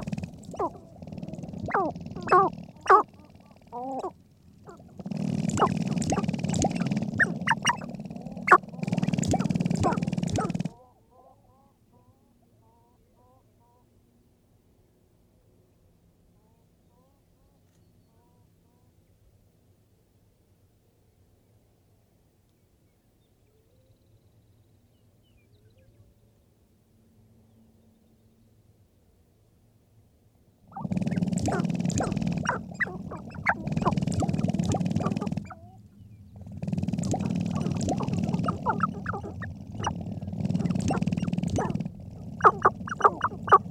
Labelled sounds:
Sharp-tailed Grouse (Tympanuchus phasianellus)
- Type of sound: song